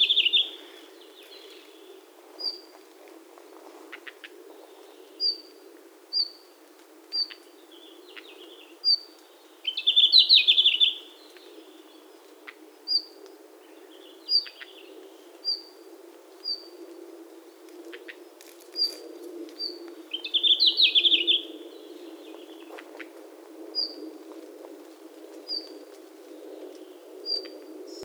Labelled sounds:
Red-flanked Bluetail (Tarsiger cyanurus)